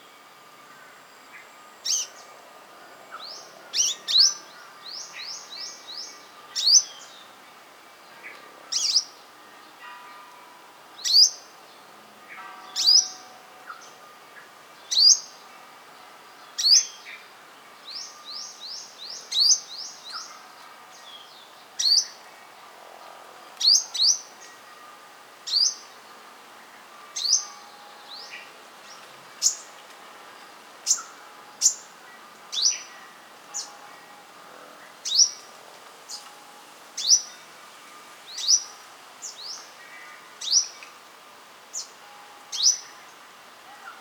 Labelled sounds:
Brown-throated Sunbird (Anthreptes malacensis)
- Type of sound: song